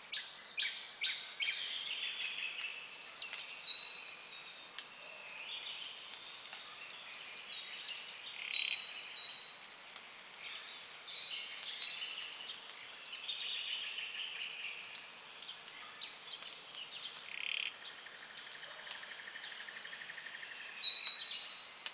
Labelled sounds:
Scarlet Myzomela (Myzomela sanguinolenta)
- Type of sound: song